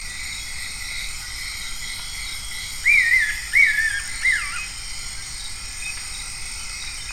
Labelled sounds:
Buff-throated Woodcreeper (Xiphorhynchus guttatus)
- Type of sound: call
- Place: Carajás, Salobo area, Pará, Brazil
- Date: 2005-01-19 18:00
- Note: ID certainty 90%. (Archiv. tape 356 side A track 42 seq. B)